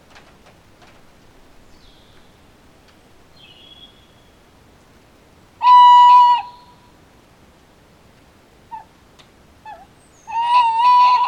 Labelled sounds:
Tawny Owl (Strix aluco)
- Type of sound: song